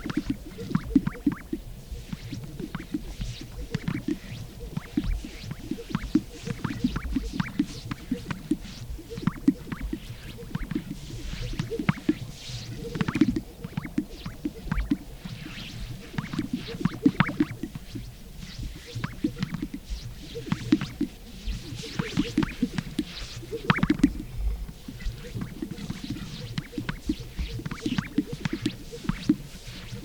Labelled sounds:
Sage Grouse (Centrocercus urophasianus)
- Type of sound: song